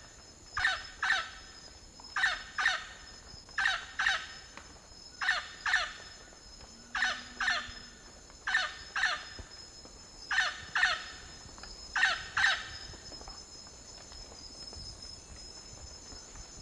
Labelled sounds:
Southern Mealy Amazon (Amazona farinosa)
- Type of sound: call